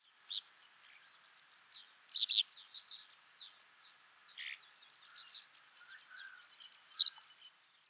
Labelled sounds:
Oriental Skylark (Alauda gulgula)
- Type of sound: flight call
- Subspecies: gulgula
- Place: Nong Khamsen wetland, Vientiane Prefecture, Laos
- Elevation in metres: 170
- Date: 2021-01-29 07:30